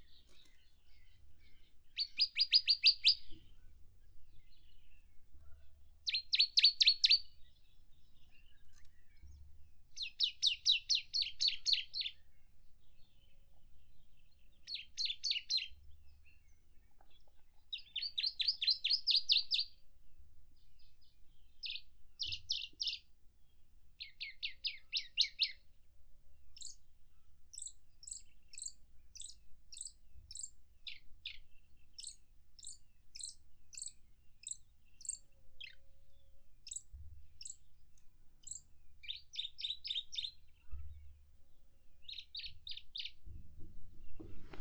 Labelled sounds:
Dusky Warbler (Phylloscopus fuscatus)